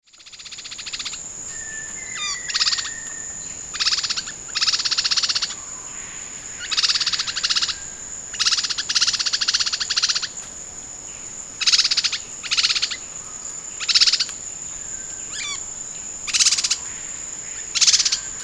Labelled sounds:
White-flanked Antwren (Myrmotherula axillaris)
- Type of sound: alarm call
- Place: Papaïchton, Abattis Kottica, French Guiana
- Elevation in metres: 50
- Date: 2011-09-13
- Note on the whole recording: Natural recording, by a male coming to me while trying to record an antthrush !